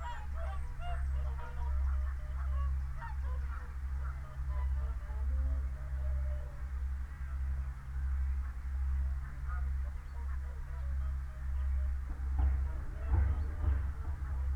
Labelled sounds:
Barnacle Goose (Branta leucopsis)